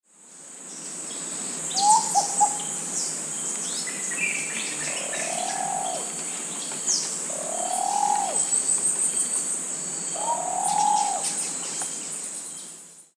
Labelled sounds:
Dusky Pigeon (Patagioenas goodsoni)
- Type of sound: call, song
- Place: Esmeraldas: Playa de Oro, village and vicinity, Río Santiago, Ecuador
- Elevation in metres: 150
- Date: 1999-07-25